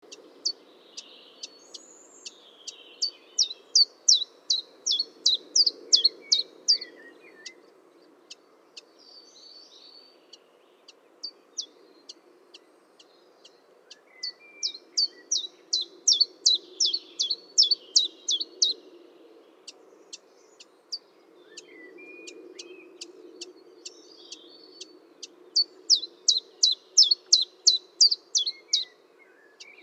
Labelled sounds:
Common Chiffchaff (Phylloscopus collybita)
- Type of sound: song
- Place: Val-Maravel, Drome, Rhone-Alpes, France
- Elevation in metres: 1200
- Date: 2013-06-16 07:30
- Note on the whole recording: 1er ind